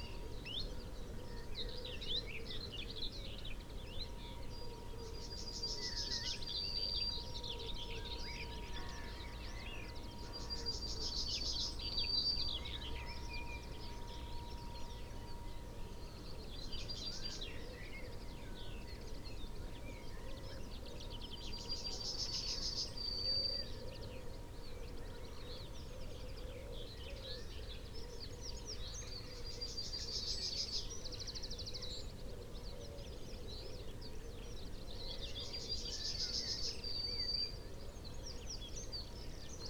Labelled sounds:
Common Chiffchaff (Phylloscopus collybita)
- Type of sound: call